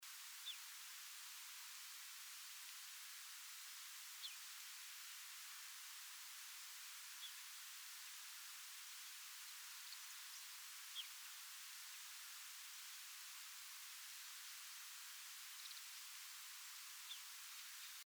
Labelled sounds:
Lapland Longspur (Calcarius lapponicus)
- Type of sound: call, flight call, migration, migration call, sex uncertai
- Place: Zweefvliegveld Maldens Vlak, Heumen, Gelderland, Netherlands
- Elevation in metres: 30
- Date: 2020-10-22 08:10